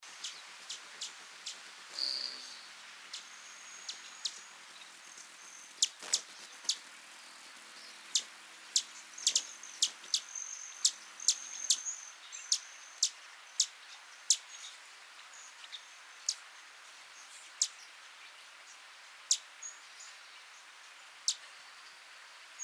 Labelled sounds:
Broad-tailed Hummingbird (Selasphorus platycercus)
- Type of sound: call, wing whine
- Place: Portal, Arizona, United States
- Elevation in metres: 1400
- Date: 2013-04-19 07:16